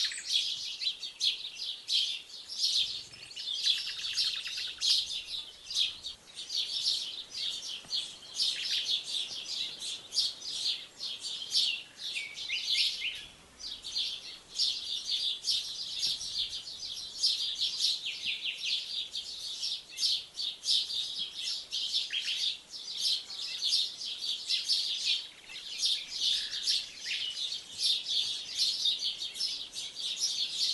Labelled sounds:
House Sparrow (Passer domesticus)